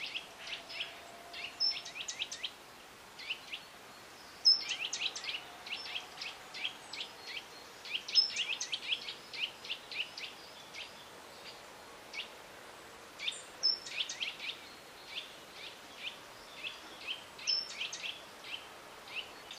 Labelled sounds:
Great Tit (Parus major)
- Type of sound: call